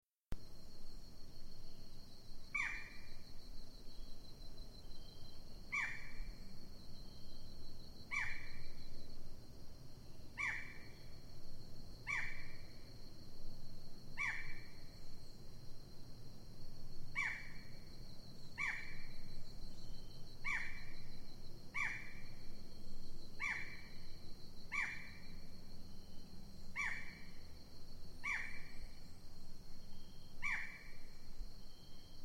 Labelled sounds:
Barred Forest Falcon (Micrastur ruficollis)
- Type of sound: call
- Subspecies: zonothorax
- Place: Wildsumaco, 5km NW Guagua Sumaco, Napo, Ecuador
- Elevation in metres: 1400
- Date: 2009-09-01 07:50